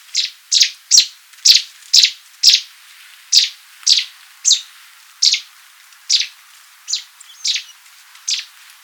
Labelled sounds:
Cetti's Warbler (Cettia cetti)
- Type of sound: alarm call
- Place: Marais de Remoules (Camargue), Arles, Bouches-du-Rhone, France
- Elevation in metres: 0
- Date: 2017-02-26 08:00